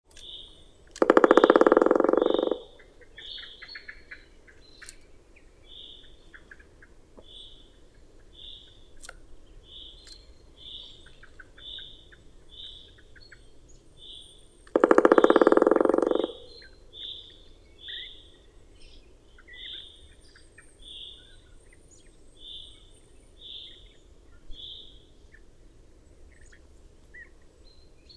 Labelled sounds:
White-backed Woodpecker (Dendrocopos leucotos)
- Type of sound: drumming
- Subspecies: leucotos
- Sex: male
- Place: Gmina Stary Brus (near Kołacze), włodawski, lubelskie, Poland
- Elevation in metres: 160
- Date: 2015-04-06 14:00